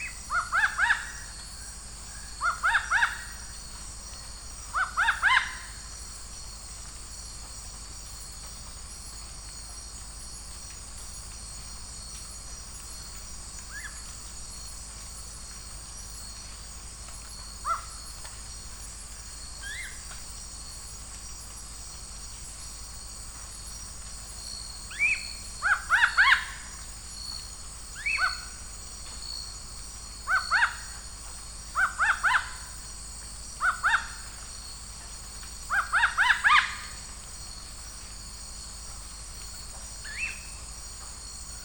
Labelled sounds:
Bushy-crested Hornbill (Anorrhinus galeritus)
- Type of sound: call